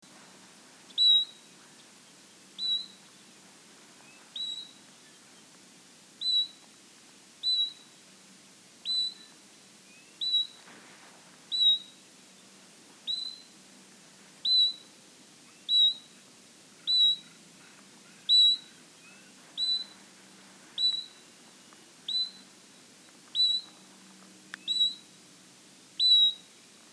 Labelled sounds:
Ant-eating Chat (Myrmecocichla formicivora)
- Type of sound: call
- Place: Benfontijn Gamereserve, Lejweleputswa, Free State, South Africa
- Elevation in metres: 1200
- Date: 2013-01-17